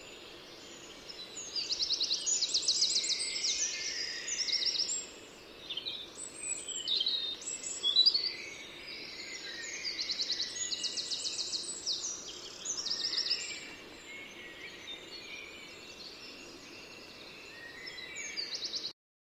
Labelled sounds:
European Robin (Erithacus rubecula)
- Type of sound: song